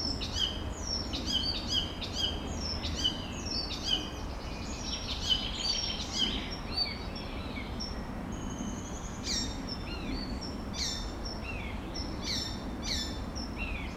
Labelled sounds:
Icterine Warbler (Hippolais icterina)